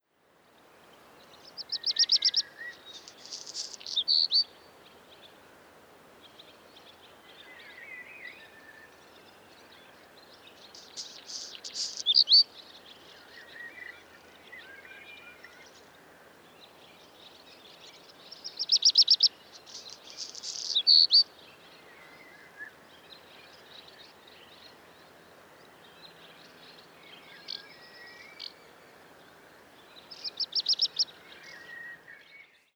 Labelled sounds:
Black Redstart (Phoenicurus ochruros)
- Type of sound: song
- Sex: male
- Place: Rämsi, Elva Parish, Tartu maakond, Estonia
- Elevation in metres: 50
- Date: 2022-05-25 13:00